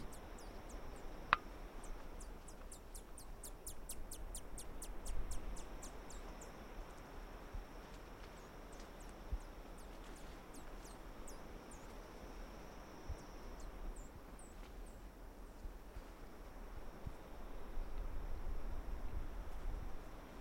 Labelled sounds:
Royal Sunangel (Heliangelus regalis)
- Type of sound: call
- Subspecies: regalis
- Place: 'Tepui' above cabañas Yankuam, Zamora-Chinchipe, Ecuador
- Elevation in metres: 1800
- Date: 2009-04-17 11:00